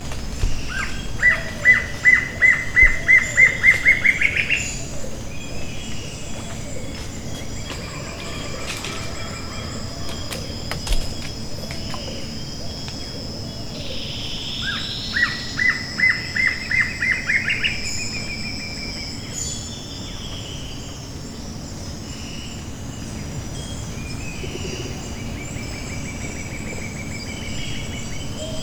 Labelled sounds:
Black-crested Antshrike (Sakesphorus canadensis)
- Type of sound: song
- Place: Anavilhanas Archipelago, Brazil
- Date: 2009-04-05
- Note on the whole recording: track T1924